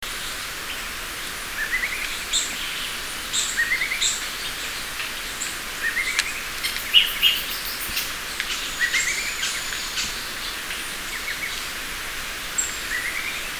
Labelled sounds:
Plain Antvireo (Dysithamnus mentalis)
- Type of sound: call
- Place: Reserva Volta Velha, Itapoá, SC, Brazil
- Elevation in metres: 10
- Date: 2012-01-03 10:30
- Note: series of 5 ascending notes